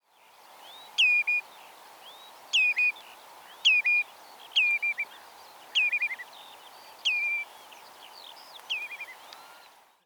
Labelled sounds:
Common Redshank (Tringa totanus)
- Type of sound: flight call
- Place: Piirumi, Häädemeeste Parish, Pärnu maakond, Estonia
- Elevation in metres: 0
- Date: 2023-05-12 08:30